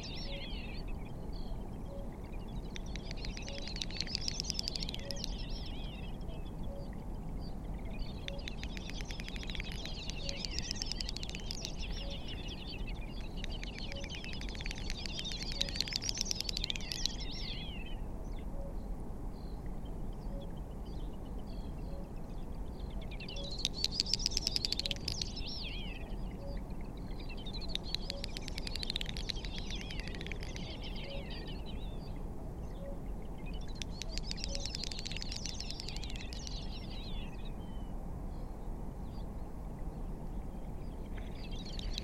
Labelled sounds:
Great Snipe (Gallinago media)